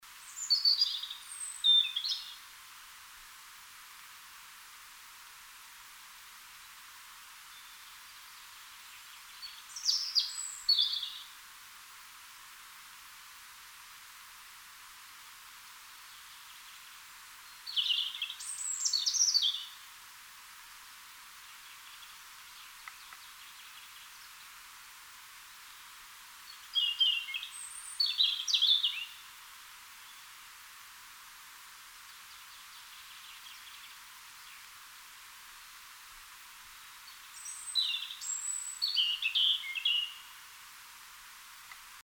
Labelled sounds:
European Robin (Erithacus rubecula)
- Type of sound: song
- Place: Haunstetter Wald, Schwaben, Bayern, Germany
- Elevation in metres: 500
- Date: 2017-06-17 20:30